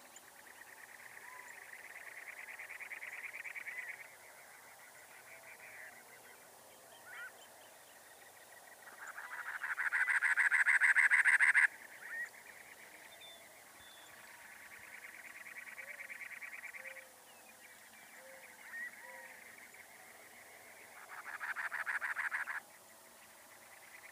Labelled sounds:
Cactus Wren (Campylorhynchus brunneicapillus)
- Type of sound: song